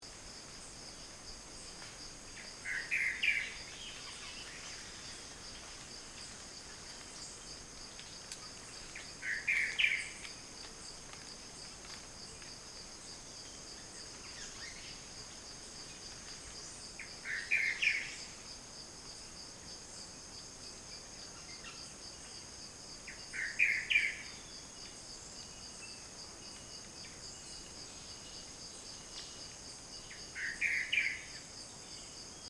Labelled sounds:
Yellow-bearded Greenbul (Criniger olivaceus)
- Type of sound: song
- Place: Cavalla Forest (Franzay), Grand Gedeh, Liberia
- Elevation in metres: 260
- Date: 2013-02-23 13:15
- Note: Bird singing in high forest, having been attracted by playback from mixed-species flock .WAV file available